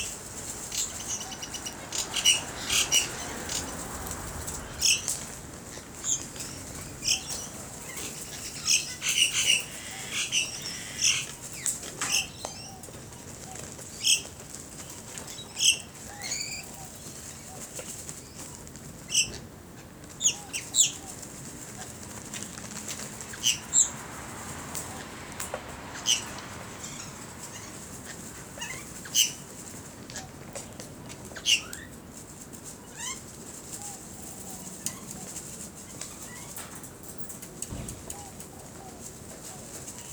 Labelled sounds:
Australian White Ibis (Threskiornis molucca)
- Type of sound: call